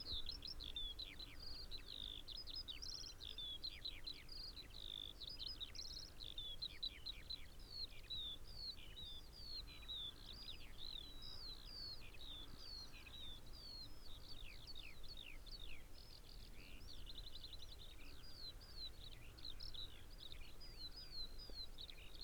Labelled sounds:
Eurasian Skylark (Alauda arvensis)
- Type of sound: song
- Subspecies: arvensis
- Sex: male
- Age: adult
- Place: Ryedale District (near West Lutton), North Yorkshire, England, United Kingdom
- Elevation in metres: 110
- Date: 2021-06-19 06:39